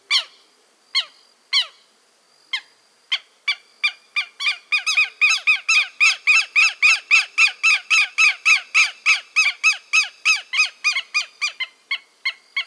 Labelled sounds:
Southern Lapwing (Vanellus chilensis)
- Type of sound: call